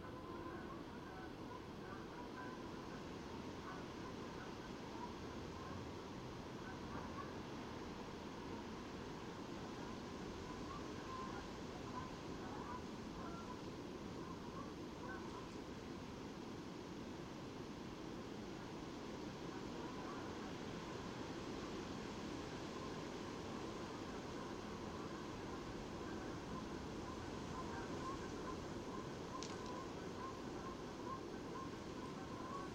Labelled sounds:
Canada Goose (Branta canadensis)
- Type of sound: nocturnal flight call